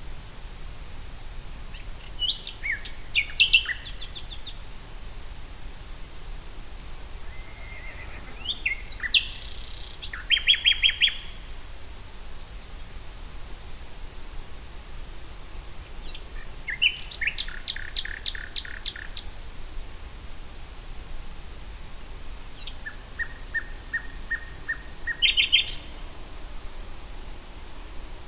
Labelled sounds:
Common Nightingale (Luscinia megarhynchos)
- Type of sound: song